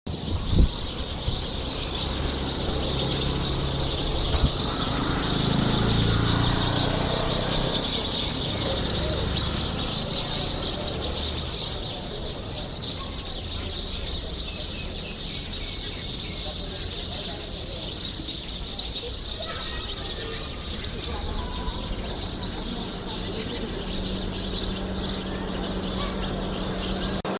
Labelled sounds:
House Sparrow (Passer domesticus)
- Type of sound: call
- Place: Tiffany Chs Ltd. (near Thane), Thane, Maharashtra, India
- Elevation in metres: 10
- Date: 2018-07-19 18:30